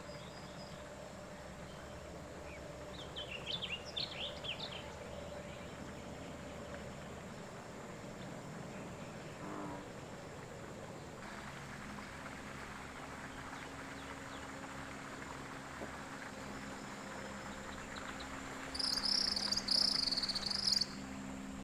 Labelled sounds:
Tropical Kingbird (Tyrannus melancholicus)
- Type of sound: call